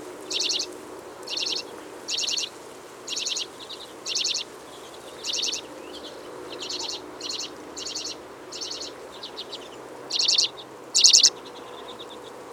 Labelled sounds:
Lesser Redpoll (Acanthis cabaret)